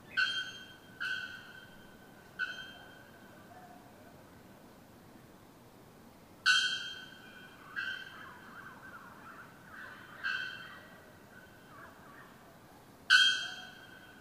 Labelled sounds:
Bare-throated Bellbird (Procnias nudicollis)
- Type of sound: song